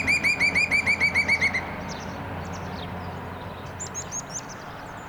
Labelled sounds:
Iberian Green Woodpecker (Picus sharpei)
- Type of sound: song
- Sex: male
- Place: Olhos de Água, Albufeira, Portugal
- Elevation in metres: 10
- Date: 2018-01-01 13:00
- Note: Male making typical "laughing" call from a snag high in a roadside pine tree in a suburban (tourist zone) area. Recording unedited, hence background traffic noise